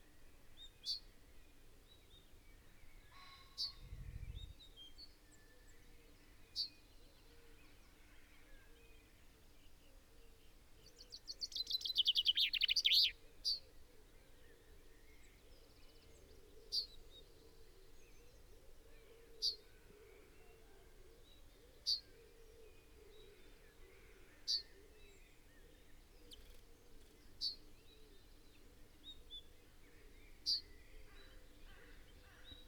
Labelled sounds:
Common Chaffinch (Fringilla coelebs)
- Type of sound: call